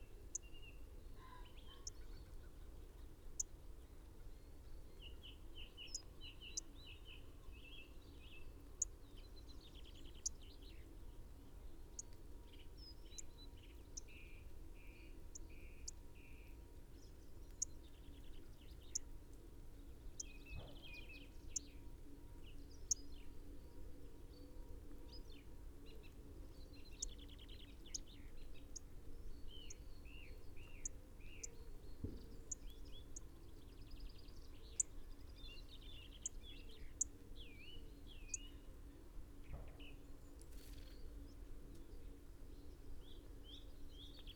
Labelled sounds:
Yellowhammer (Emberiza citrinella)
- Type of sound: call